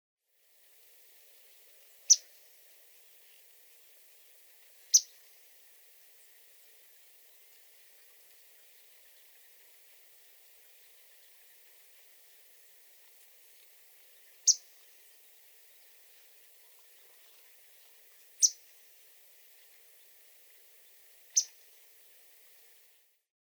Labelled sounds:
Swamp Sparrow (Melospiza georgiana)
- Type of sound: call
- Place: Whitewater Draw WA, near McNeal, Cochise Co, Arizona, United States
- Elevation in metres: 1200
- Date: 2012-02-05 14:53
- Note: in marsh